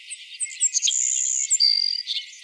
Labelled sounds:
Savannah Sparrow (Passerculus sandwichensis)
- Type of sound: song
- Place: Brightview Farm, Columbus, Burlington Co., NJ, United States
- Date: 1998-05-19